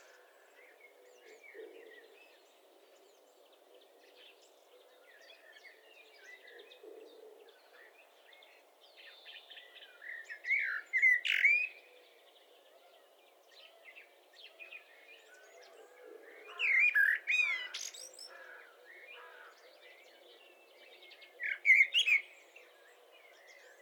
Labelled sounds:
Common Blackbird (Turdus merula)
- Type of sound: song